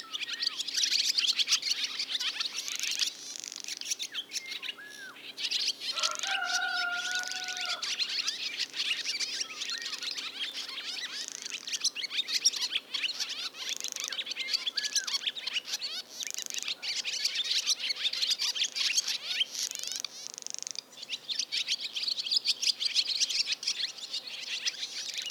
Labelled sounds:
Barn Swallow (Hirundo rustica)